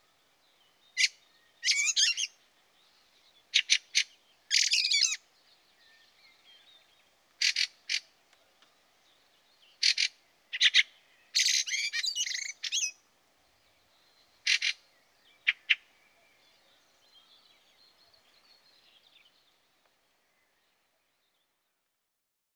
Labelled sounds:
Fieldfare (Turdus pilaris)
- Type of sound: song